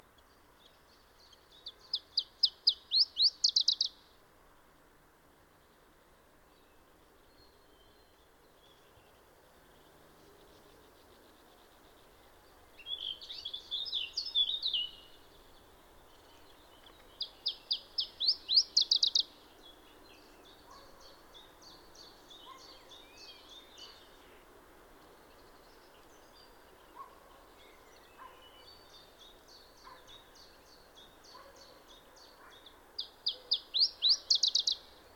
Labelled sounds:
Iberian Chiffchaff (Phylloscopus ibericus)
- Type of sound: song
- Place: Antoing, Hainaut, Wallonie, Belgium
- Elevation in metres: 20
- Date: 2021-05-01 16:00
- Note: Individual outside the regular area.A bit windy. Telinga Pro5 + Mixpre 3, HP Filter 750Hz -6dB